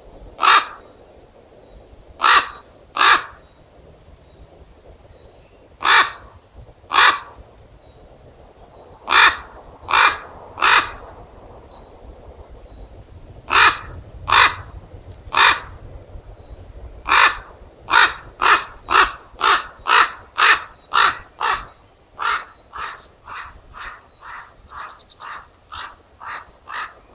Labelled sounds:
Northern Raven (Corvus corax)
- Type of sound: call